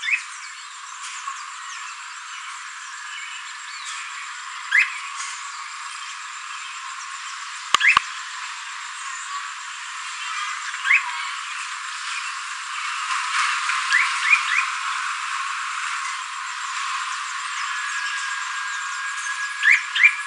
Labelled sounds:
Black-billed Thrush (Turdus ignobilis)
- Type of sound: call